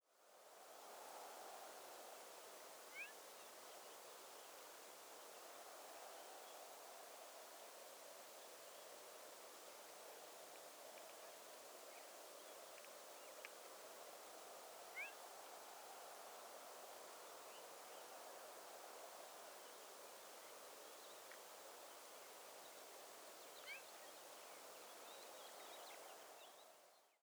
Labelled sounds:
Mongolian Finch (Bucanetes mongolicus)
- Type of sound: nocturnal flight call
- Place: Sukaity, Karmana tumani, Navoiy viloyati, Uzbekistan
- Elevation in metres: 320
- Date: 2021-05-01 23:32
- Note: Identified with similar recording : XC527179 Recorded with Olympus LS-P4 and Primo EM-172 microphones Filters used : High-pass filter, Fade in, Fade out, Amplify +12dB